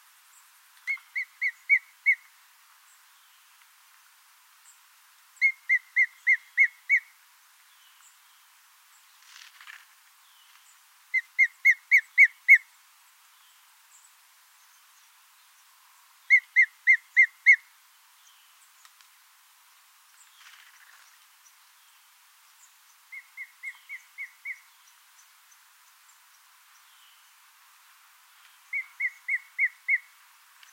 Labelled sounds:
Smoky Bush Tyrant (Myiotheretes fumigatus)
- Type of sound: call
- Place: Huánuco: Carpish Tunnel, Peru
- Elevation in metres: 2000
- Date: 2015-06-09 12:00